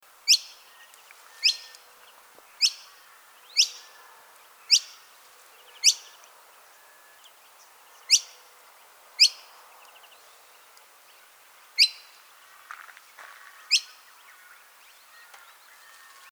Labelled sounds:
Yellow-throated Miner (Manorina flavigula)
- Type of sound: call
- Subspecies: wayensis
- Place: Gluepot nr Taylorville Station, South Australia, Australia
- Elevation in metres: 70
- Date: 2015-10-23 07:50